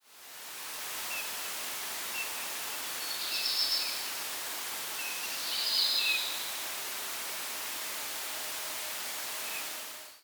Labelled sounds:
Eurasian Dotterel (Charadrius morinellus)
- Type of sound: Nocturnal flight call, flight call
- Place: Tarnos, Landes, Nouvelle-Aquitaine, France
- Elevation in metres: 40
- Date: 2019-04-30 06:10
- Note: Filters use : high pass filter : 2000 kHz - 12 dB, amplify : 25dB, fade in, fade out